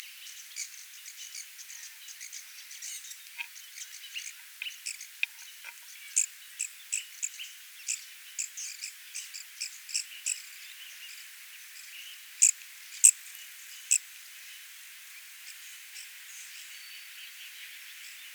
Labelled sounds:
Berylline Hummingbird (Saucerottia beryllina)
- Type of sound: call
- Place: Mx, Distrito Federal, Xochimilco, Mexico
- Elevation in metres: 2200
- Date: 2020-10-03 07:30